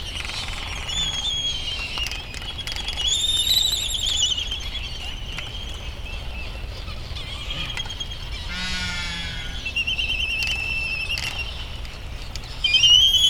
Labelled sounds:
Laysan Albatross (Phoebastria immutabilis)